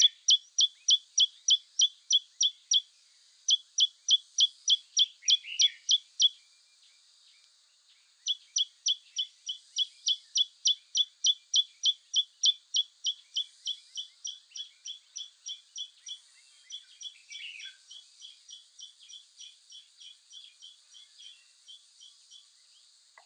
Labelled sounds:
Common Tailorbird (Orthotomus sutorius)
- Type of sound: song